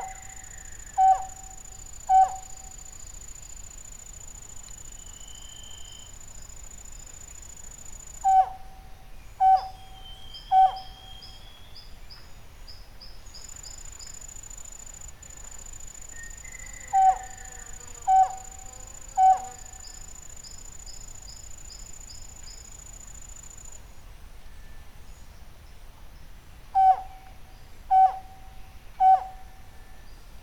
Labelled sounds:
Amazonian Antpitta (Hylopezus berlepschi)
- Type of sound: song